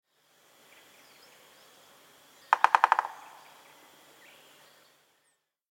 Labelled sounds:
Crimson-crested Woodpecker (Campephilus melanoleucos)
- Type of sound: drumming
- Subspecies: malherbii
- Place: Awala-Yalimapo, digue, French Guiana
- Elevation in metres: 2
- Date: 2008-11-29